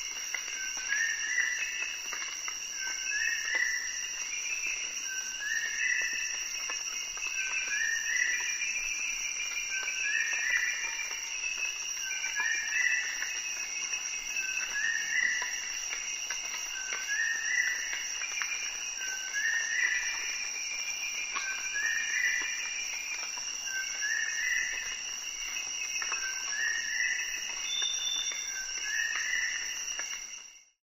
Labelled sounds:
Dusky Long-tailed Cuckoo (Cercococcyx mechowi)
- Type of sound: song